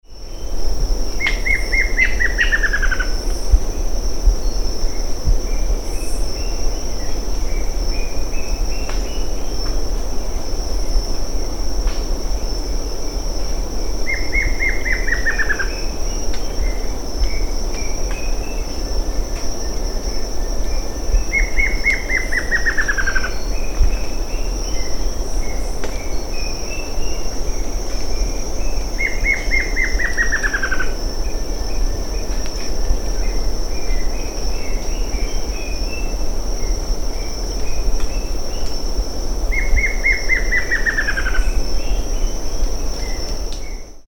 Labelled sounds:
Plain Antvireo (Dysithamnus mentalis)
- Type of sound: song
- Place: Peru Yanaorcco, near Quince Mil, Cusco, Peru
- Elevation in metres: 800
- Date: 2008-03-24 9:15